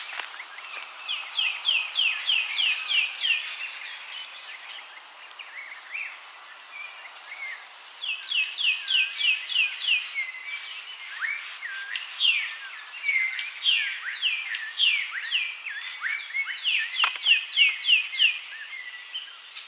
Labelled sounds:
Orange Oriole (Icterus auratus)
- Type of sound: song
- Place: Reserva Toh, Vallarta, Benito Juárez, Quintana Roo, Mexico
- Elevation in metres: 20
- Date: 2021-04-08 06:30
- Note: Recording clip filtered and normalized. Three song clauses